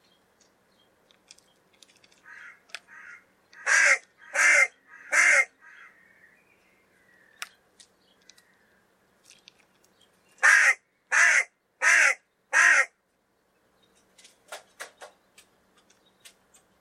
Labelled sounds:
Hooded Crow (Corvus cornix)